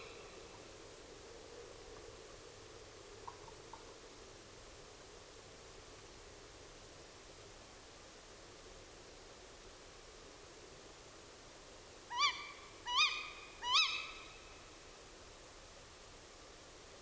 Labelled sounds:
Tawny Owl (Strix aluco)
- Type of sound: duet